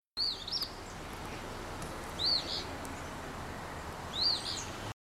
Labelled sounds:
Eastern Phoebe (Sayornis phoebe)
- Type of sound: phoebe call, song
- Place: Massachusetts (near Concord), Middlesex County, Massachusetts, United States
- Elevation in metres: 50
- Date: 2017-04-08 10:30